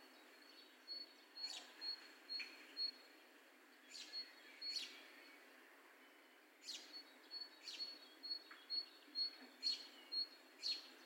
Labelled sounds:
Common Blackbird (Turdus merula)
- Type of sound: song